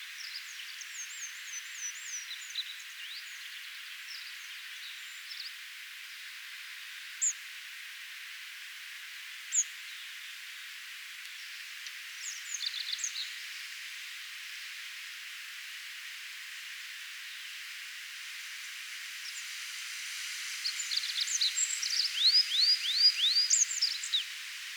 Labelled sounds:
Olive-backed Pipit (Anthus hodgsoni)
- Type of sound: song
- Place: Baikal Ringing Station, Tankhoy, Irkutsk, Russian Federation
- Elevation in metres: 440
- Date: 2018-06-07 05:35